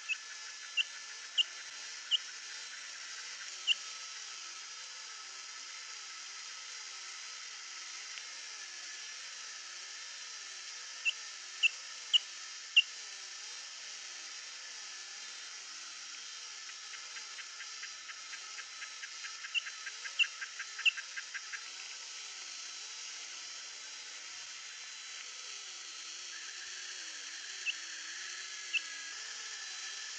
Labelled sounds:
White-tailed Kite (Elanus leucurus)
- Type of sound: call